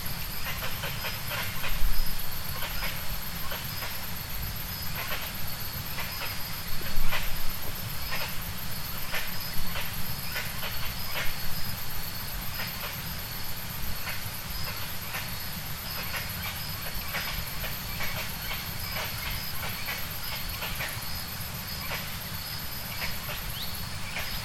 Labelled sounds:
Colombian Chachalaca (Ortalis columbiana)
- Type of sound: call